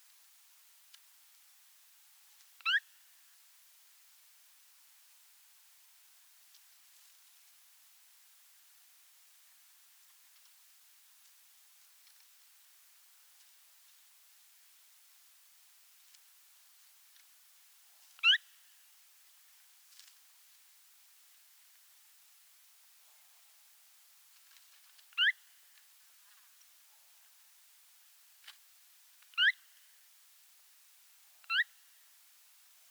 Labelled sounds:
Phainopepla (Phainopepla nitens)
- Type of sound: call